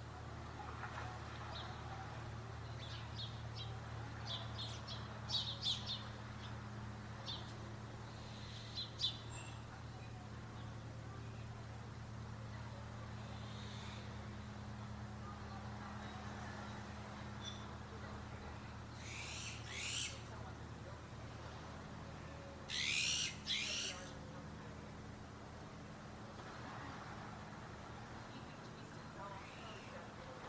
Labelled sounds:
Iberian Magpie (Cyanopica cooki)
- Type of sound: call